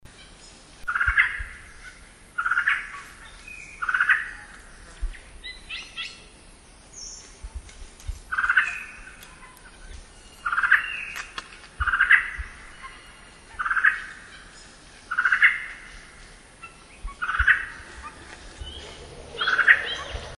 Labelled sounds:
Collared Babbler (Gampsorhynchus torquatus)
- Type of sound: call
- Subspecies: torquatus
- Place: Kaeng Krachan National Park, Thailand
- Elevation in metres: 900
- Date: 2009-12-21 09:57